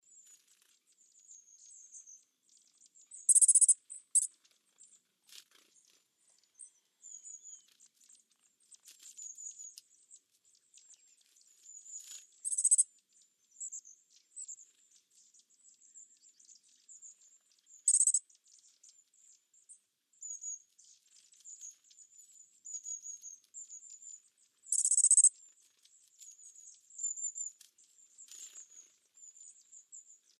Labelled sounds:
Coal Tit (Periparus ater)
- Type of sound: call, song
- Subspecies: pekinensis
- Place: Lingshan, Mentougou, Beijing Shi, China
- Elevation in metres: 1600
- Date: 2017-11-08 08:00
- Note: Pair of birds present. Part of a longer recording